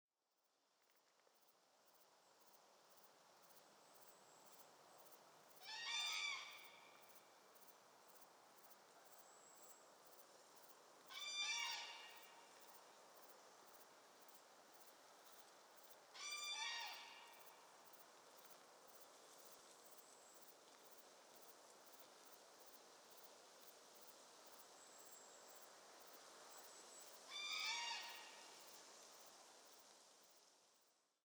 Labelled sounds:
Common Crane (Grus grus)
- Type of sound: song
- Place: Kittlakull, Store Mosse, Småland, Sweden
- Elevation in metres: 170
- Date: 2023-08-04 09:49